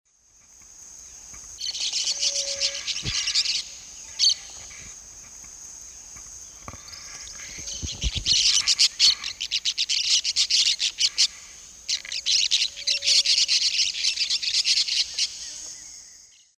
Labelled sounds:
Cobalt-winged Parakeet (Brotogeris cyanoptera)
- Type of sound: flight call
- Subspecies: cyanoptera
- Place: Sucumbíos: 'La Selva Jungle Lodge', n bank Río Napo, Ecuador
- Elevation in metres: 220